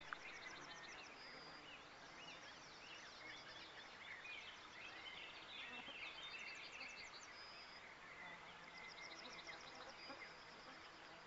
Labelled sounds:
Yellowhammer (Emberiza citrinella)
- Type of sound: song
- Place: Poretskiy rayon, Chuvashia, Russian Federation
- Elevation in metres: 80
- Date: 2013-06-09 13:00